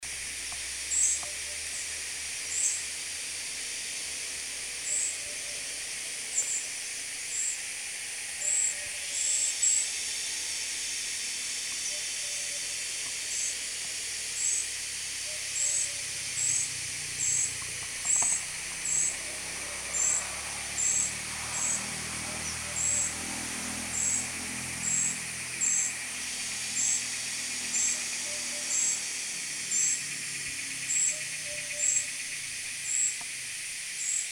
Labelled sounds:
Scaly Thrush (Zoothera dauma)
- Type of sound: call
- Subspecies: horsfieldi
- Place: Mt Ijen access road, Kabupaten Banyuwangi, Jawa Timur, Indonesia
- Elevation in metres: 1500
- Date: 2019-02-21 08:52
- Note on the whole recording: two birds, one of which was probably a fully grown immature